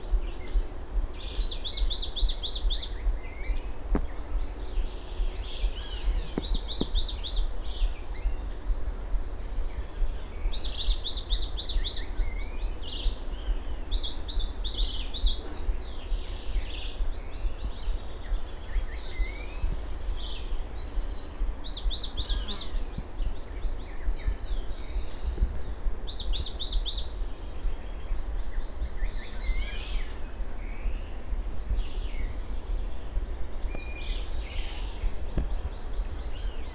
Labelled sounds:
Masked Gnatcatcher (Polioptila dumicola)
- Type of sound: song
- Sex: male
- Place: Victoria, Entre Ríos, Argentina
- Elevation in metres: 10
- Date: 2023-11-04 10:55
- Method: in the hand
- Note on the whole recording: Macho vocalizando y desplazandose a baja altura en un bosque compuesto de Salix humboltiana y Tessaria integrifolia. Male singing and moving at low altitude in a forest composed of Salix humboltiana and Tessaria integrifolia